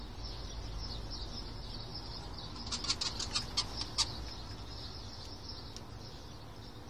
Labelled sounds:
House Sparrow (Passer domesticus)
- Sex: female
- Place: La Puebla del Río, Sevilla, Andalucía, Spain
- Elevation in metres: 30
- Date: 2015-06-27 13:30
- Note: It is a female house sparrow (Passer domesticus). I had never heard this species make that sound before. It is usually alone when I see her making that sound, not far from where she has the nests with the chicks, for example looking for food in the gardens nearby